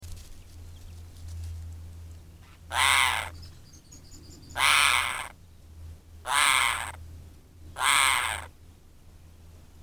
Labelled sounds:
Eurasian Hoopoe (Upupa epops)
- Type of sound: duet
- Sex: female, male
- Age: adult
- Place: Tahitótfalu, Szentendrei, Pest County, Hungary
- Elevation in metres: 110
- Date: 2022-04-22 10:00